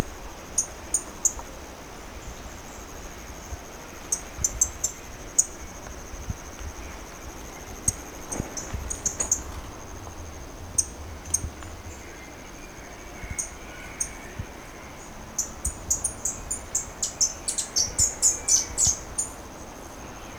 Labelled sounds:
Three-striped Warbler (Basileuterus tristriatus)
- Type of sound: call, song
- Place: San Martín: Afluente ca. 30 km NE of Florida, Peru
- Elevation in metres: 1400
- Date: 2022-11-13 15:30